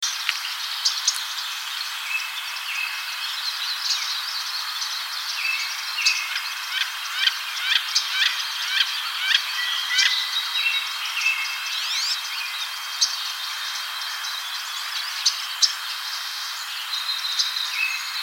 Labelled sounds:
Wood Duck (Aix sponsa)
- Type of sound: call
- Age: adult
- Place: Whitaker Ponds Nature Park, Portland, Multnomah County, Oregon, United States
- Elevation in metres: 0
- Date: 2019-04-21 14:47